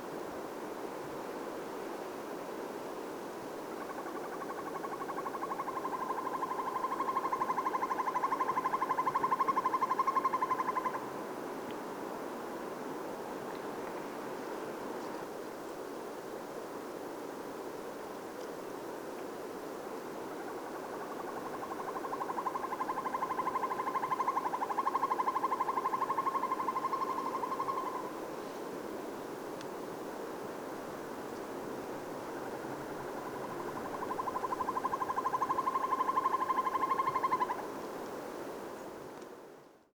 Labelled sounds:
Northern Hawk-Owl (Surnia ulula)
- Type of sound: song